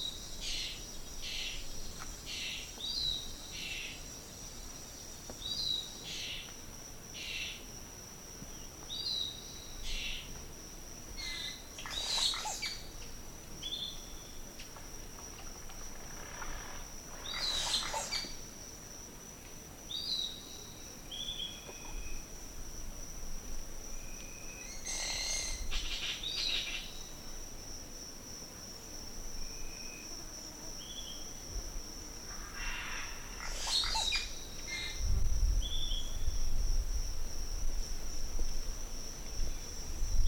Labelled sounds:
Yellow-rumped Cacique (Cacicus cela)